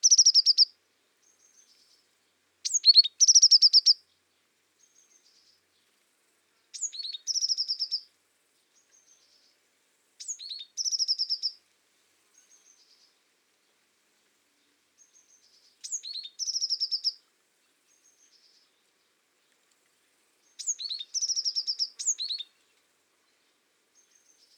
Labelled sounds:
Azure Tit (Cyanistes cyanus)